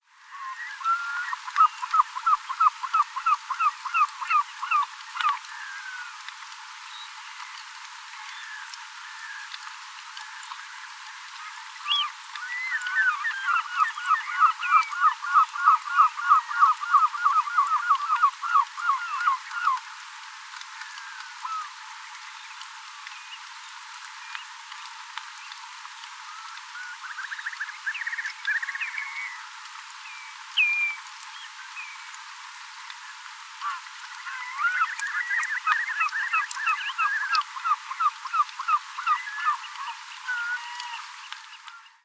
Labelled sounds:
European Herring Gull (Larus argentatus)
- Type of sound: call
- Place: Helmsand, Elpersbuettel, Dithmarschen, Germany
- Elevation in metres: 0
- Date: 2012-09-13 15:27